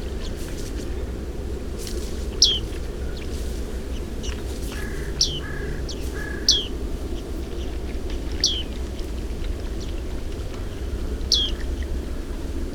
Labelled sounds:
Bearded Reedling (Panurus biarmicus)
- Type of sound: call